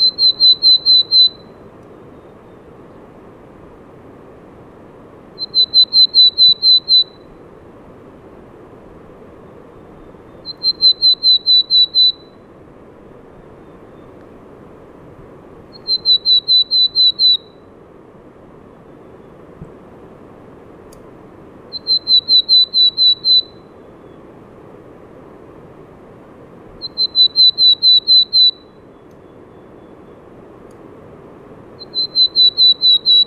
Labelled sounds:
Willow Tit (Poecile montanus)